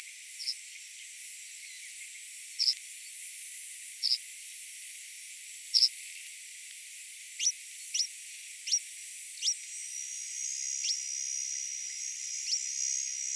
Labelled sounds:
Malindi Pipit (Anthus melindae)
- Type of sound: call, flight call
- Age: adult
- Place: Gede (near Arabuko), Malindi, Kilifi County, Kenya
- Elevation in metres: 50
- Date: 2022-04-21 11:30
- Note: 4 calls of an adult bird on the ground, then from 0:07 6 flight calls of the same bird flying away, seen well from close distance, photos available